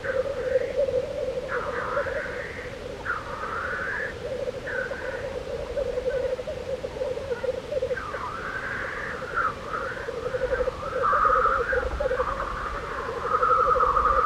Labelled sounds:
Black Grouse (Lyrurus tetrix)
- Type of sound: song